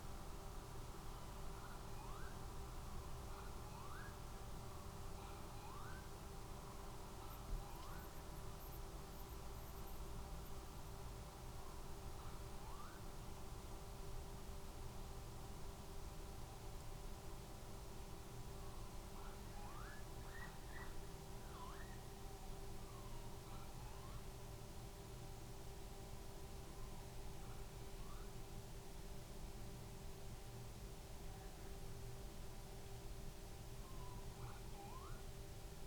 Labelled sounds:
Northern Lapwing (Vanellus vanellus)
- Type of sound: call, flight call, song
- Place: Ryedale District (near Helperthorpe), North Yorkshire, England, United Kingdom
- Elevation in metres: 70
- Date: 2020-04-29 01:56